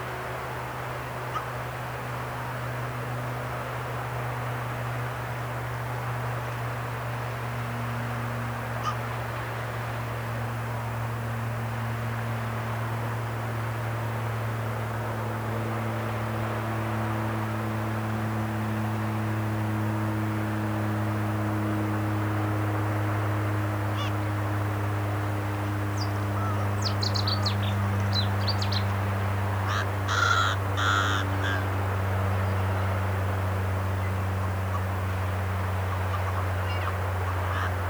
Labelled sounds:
Slender-billed Gull (Chroicocephalus genei)